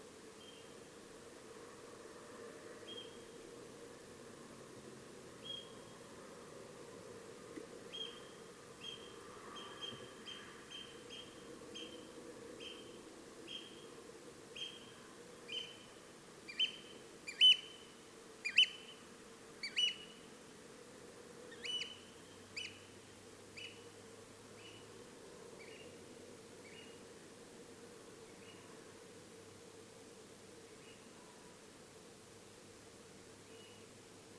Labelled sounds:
Eurasian Oystercatcher (Haematopus ostralegus)
- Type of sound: flight call
- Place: Great Britain (near Drayton), Norfolk, England, United Kingdom
- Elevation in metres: 30
- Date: 2020-04-18 21:00